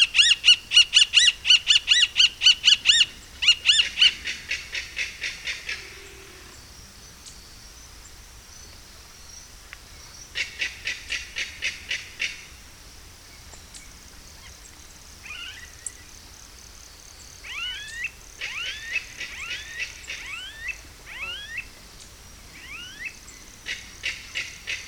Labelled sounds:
Roadside Hawk (Rupornis magnirostris)
- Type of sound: call